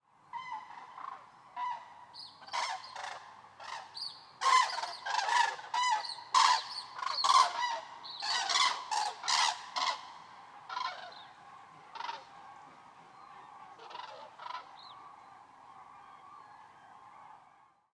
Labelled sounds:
Common Crane (Grus grus)
- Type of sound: flight call
- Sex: male
- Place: Arrondissement de Saint-Dizier (near Éclaron-Braucourt-Sainte-Livière), Haute-Marne, Grand Est, France
- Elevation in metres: 150
- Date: 2022-11-05 17:10